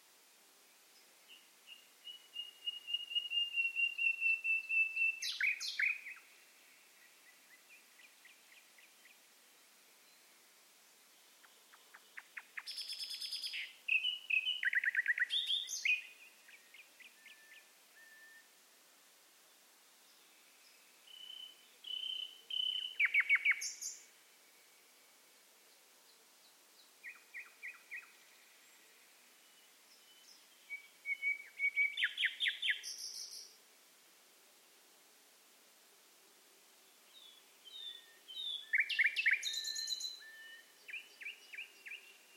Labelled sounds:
Common Nightingale (Luscinia megarhynchos)
- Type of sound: song